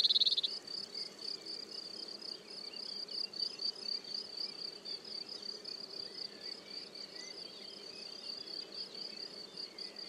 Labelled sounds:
Cirl Bunting (Emberiza cirlus)
- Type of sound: song